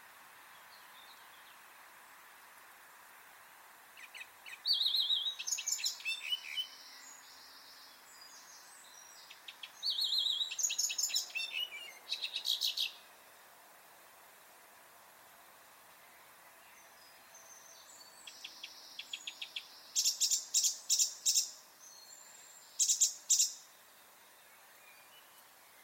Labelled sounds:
Icterine Warbler (Hippolais icterina)
- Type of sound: song